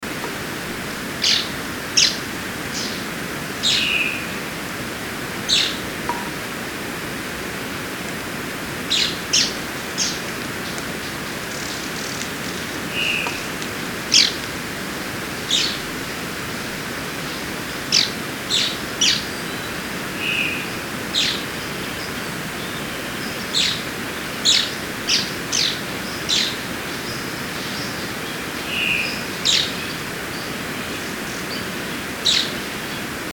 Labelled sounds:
White-bearded Manakin (Manacus manacus)
- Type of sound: song, lekking
- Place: Guarau, Peruibe, Sao Paulo, Brazil
- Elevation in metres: 5
- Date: 2007-09-22 8:30